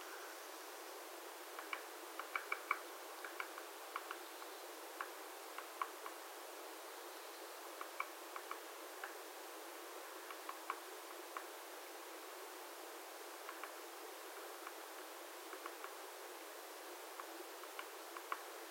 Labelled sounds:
Great Spotted Woodpecker (Dendrocopos major)
- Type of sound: drumming